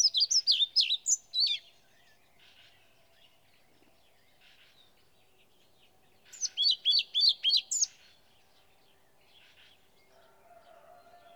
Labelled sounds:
European Pied Flycatcher (Ficedula hypoleuca)
- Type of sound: song